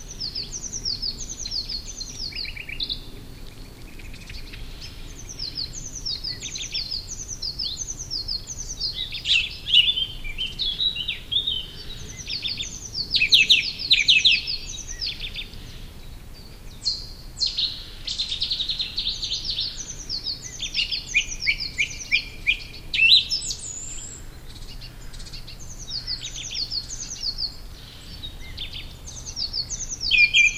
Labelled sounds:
Song Thrush (Turdus philomelos)
- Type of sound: song